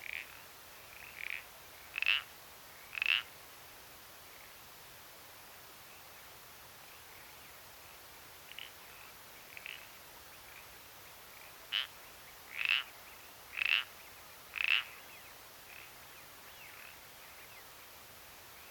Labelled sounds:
Iberian parsley frog (Pelodytes ibericus)
- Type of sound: advertisement call